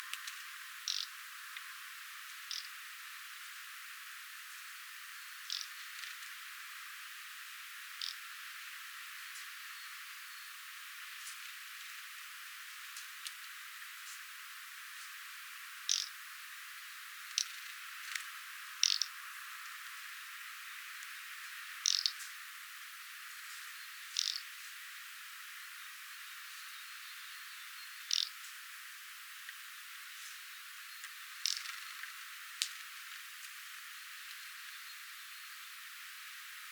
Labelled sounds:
Taiga Flycatcher (Ficedula albicilla)
- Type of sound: call
- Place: Baikal Ringing Station, Tankhoy, Irkutsk, Russian Federation
- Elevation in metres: 440
- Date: 2018-05-19 18:15